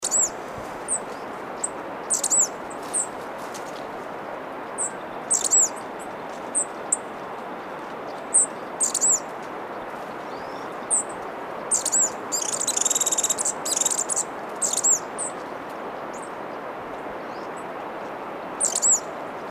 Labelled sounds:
Unstreaked Tit-Tyrant (Uromyias agraphia)
- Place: Abra Malaga, Peru
- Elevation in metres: 3682
- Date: 2008-07-26 13:00